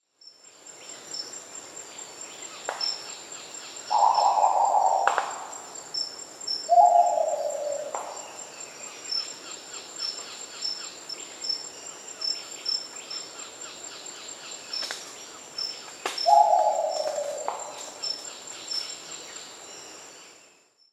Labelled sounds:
Marbled Frogmouth (Podargus ocellatus)
- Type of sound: song
- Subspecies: marmoratus
- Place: Cook's Hut Camping Area, Iron Range National Park, Queensland, Australia
- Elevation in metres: 40
- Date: 2018-08-29 05:00
- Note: Gobbling song with bill claps